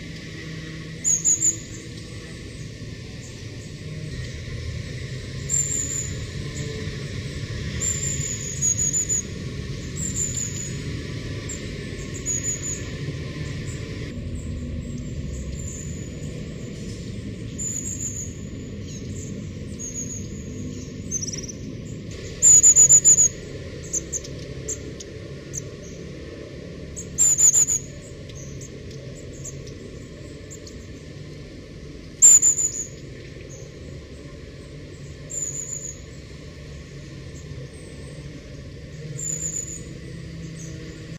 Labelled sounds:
Long-tailed Tit (Aegithalos caudatus)
- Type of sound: call